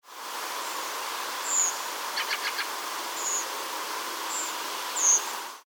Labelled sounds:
Fieldfare (Turdus pilaris)
- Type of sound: nocturnal flight call
- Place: Great Britain (near Hexham), Northumberland, England, United Kingdom
- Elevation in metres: 150
- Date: 2022-10-19 04:00
- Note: Definite Redwing, althoug I always have a little bit of doubt with the Fieldfare. Unattended night-time recording from garden (‘nocmig’). Mic: Telinga Parabola with Stereo Mk3 mic – ‘traffic filter’ applied (270 Hz hp). Recorder: Sound devices Mixpre 6 model I. DAW: Audition. Process: 1000 hpf. Normalised to -6dB. Weather: clear, very light winds E, around 10 deg c. Low cloud, mist